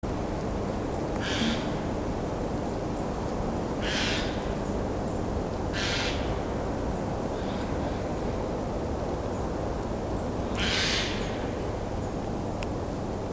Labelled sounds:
Eurasian Jay (Garrulus glandarius)
- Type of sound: call
- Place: Urzhumka, Zvenigovsky District, Mari El Republic, Russian Federation
- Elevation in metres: 60
- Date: 2014-02-15 11:00